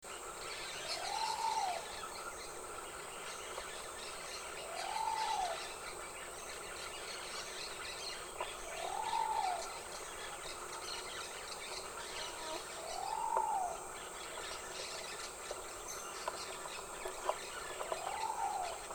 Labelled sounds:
Ruddy Pigeon (Patagioenas subvinacea)
- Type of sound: call
- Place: Purus River, Boca do Acre, State of Amazonas, Brazil
- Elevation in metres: 150
- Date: 2016-05-22 06:30
- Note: FCF01731 - Fonoteca Casa da Floresta